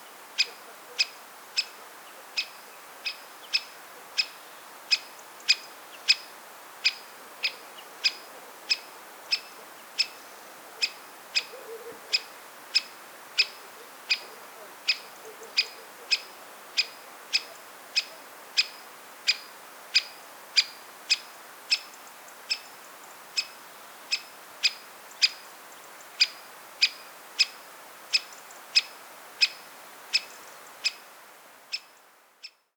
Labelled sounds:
Great Spotted Woodpecker (Dendrocopos major)
- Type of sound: call